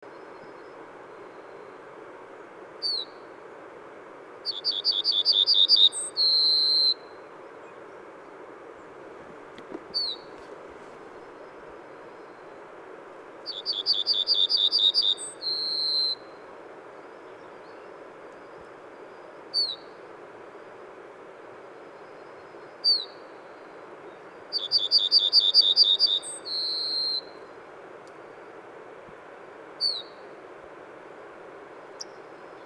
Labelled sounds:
Pine Bunting (Emberiza leucocephalos)
- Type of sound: song
- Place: Kabansky District, Buryatia, Russian Federation
- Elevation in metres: 1200
- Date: 2001-05-25 18:00